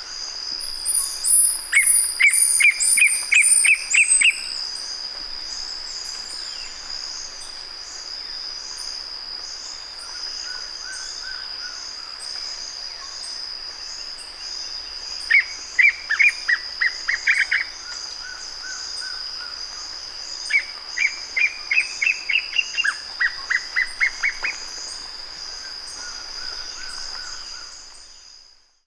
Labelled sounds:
Black Antbird (Cercomacroides serva)
- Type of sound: duet